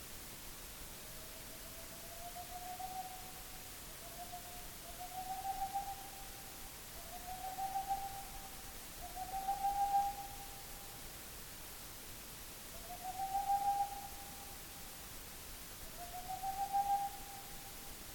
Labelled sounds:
Boreal Owl (Aegolius funereus)
- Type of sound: song